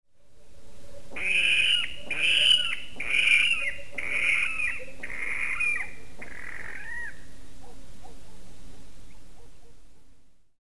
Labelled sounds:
Water Rail (Rallus aquaticus)
- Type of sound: call
- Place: Engures ezers, Latvia
- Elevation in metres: 0
- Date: 2017-05-12 01:29
- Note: Recorded from webcam Bittern (Lielais dumpis), Lake Engure, Latvia